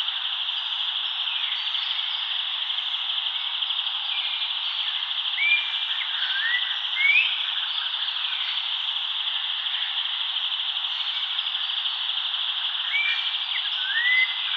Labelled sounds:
Tanzanian Illadopsis (Illadopsis distans)